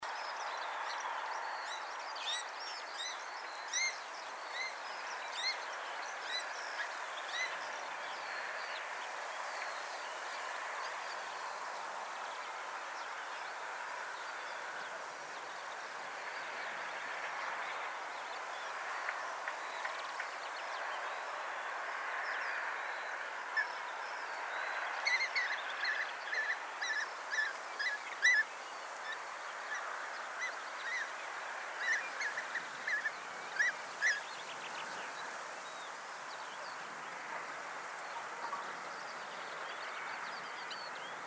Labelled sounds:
Australasian Swamphen (Porphyrio melanotus)
- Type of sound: call
- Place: Christchurch, Christchurch City, Canterbury, New Zealand
- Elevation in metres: 0
- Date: 2014-12-08 10:30
- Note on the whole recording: Chase calls between two individuals that had been in muddy estuary, but flew up into a pasture